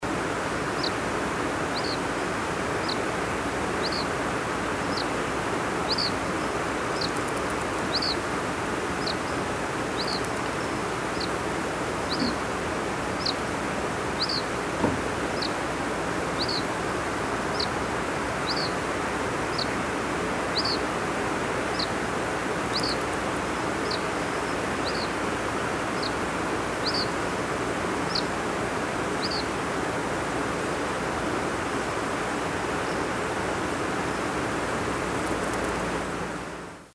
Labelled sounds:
Rufous-breasted Chat-Tyrant (Ochthoeca rufipectoralis)
- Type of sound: dawn song
- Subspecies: obfuscata
- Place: Zamora-Chinchipe: Reserva Tapichalaca, Ecuador
- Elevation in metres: 2450
- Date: 2003-01-25 19:00